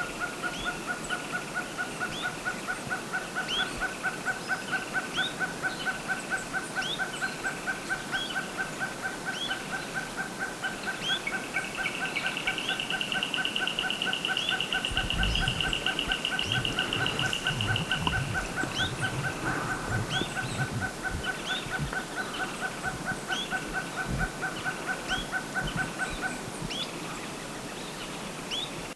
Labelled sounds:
Utcubamba Tapaculo (Scytalopus intermedius)
- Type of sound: song